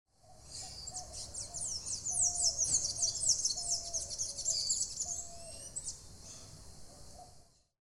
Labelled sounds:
Blue-grey Tanager (Thraupis episcopus)
- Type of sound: song
- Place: Mejicanos, San Salvador, San Salvador, El Salvador
- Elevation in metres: 750
- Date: 2013-07-13
- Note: Amplified recording. Recorded at San Ramón, Mejicanos